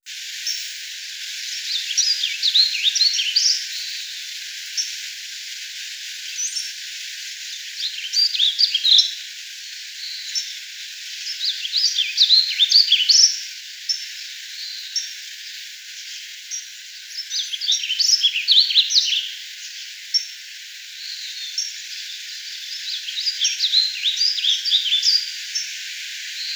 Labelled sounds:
Warbling Vireo (Vireo gilvus)
- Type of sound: song
- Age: adult
- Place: Coos County Fairgrounds, Myrtle Point, Coos County, Oregon, United States
- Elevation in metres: 20
- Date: 2021-06-14 12:35